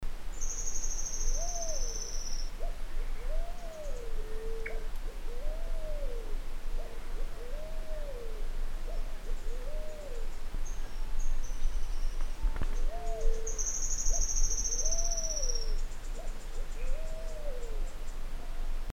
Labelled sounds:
White-wedged Piculet (Picumnus albosquamatus)
- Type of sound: song
- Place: Ilha de Barreira Branca e arredores, rio Araguaia, Aragominas, Tocantins, Brazil
- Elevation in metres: 140
- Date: 2014-08-17 08:00